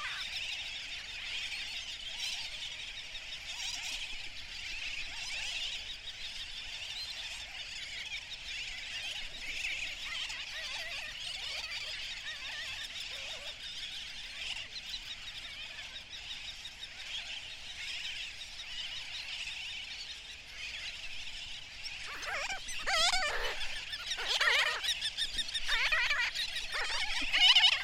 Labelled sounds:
Sooty Tern (Onychoprion fuscatus)
- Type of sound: call